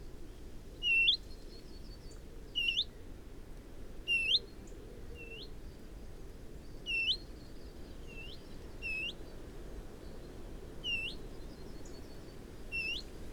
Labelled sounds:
Willow Warbler (Phylloscopus trochilus)
- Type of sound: call
- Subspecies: trochilus
- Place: Ryedale District, (near West Lutton), North Yorkshire, England, United Kingdom
- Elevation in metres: 100
- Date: 2017-06-11